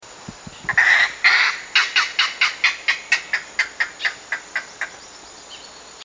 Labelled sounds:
Green Heron (Butorides virescens)
- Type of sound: call
- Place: Puntarenas, Costa Rica
- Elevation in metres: 260
- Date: 2019-07-26 06:30